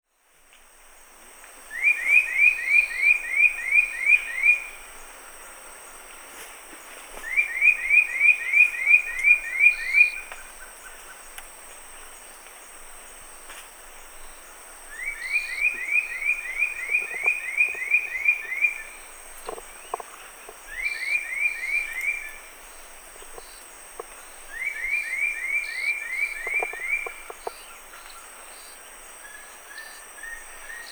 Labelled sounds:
Citron-bellied Attila (Attila citriniventris)
- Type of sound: canto
- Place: Ramal Novo Horizonte, Brazil
- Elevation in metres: 85
- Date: 2018-07-11 14:30